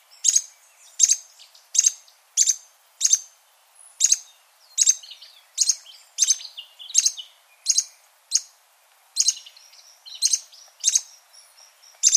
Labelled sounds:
Pallid Spinetail (Cranioleuca pallida)
- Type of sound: call
- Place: Pico da Caledônia, Nova Friburgo, RJ, Brazil
- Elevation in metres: 1800
- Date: 2015-11-06 09:00